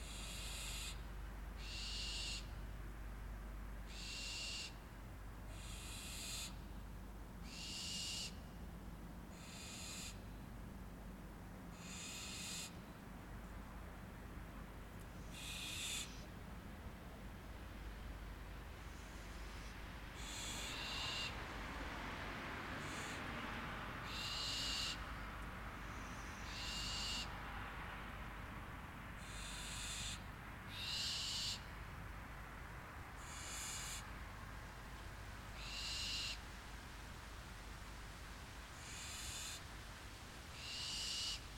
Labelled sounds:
Western Barn Owl (Tyto alba)
- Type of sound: begging call